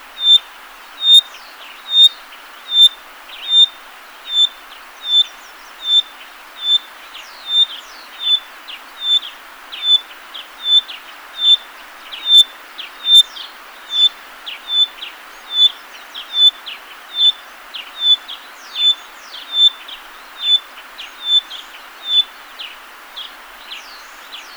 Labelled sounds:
Pygmy Batis (Batis perkeo)
- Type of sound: song